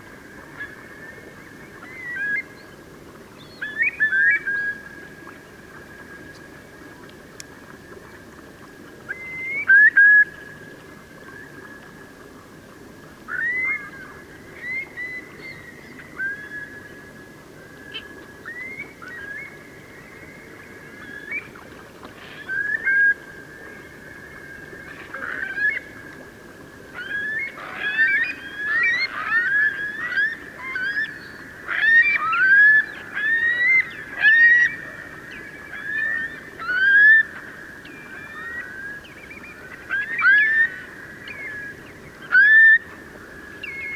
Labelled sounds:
Eurasian Curlew (Numenius arquata)
- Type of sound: call